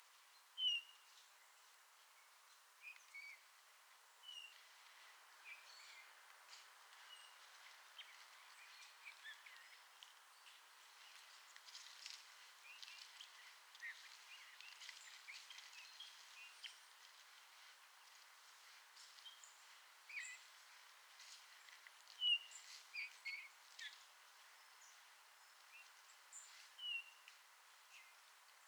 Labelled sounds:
Eurasian Bullfinch (Pyrrhula pyrrhula)
- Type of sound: alarm call, call, flight call, song, subsong
- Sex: female, male
- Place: Les Bréviaires, Yvelines, Île-de-France, France
- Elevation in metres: 170
- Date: 2018-12-25 09:30